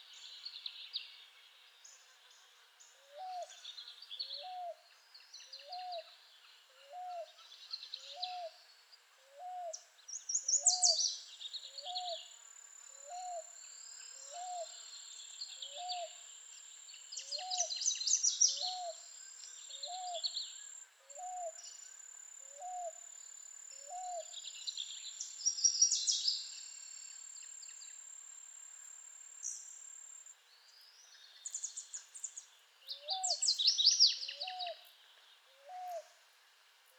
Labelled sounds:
Common Ground Dove (Columbina passerina)
- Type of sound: song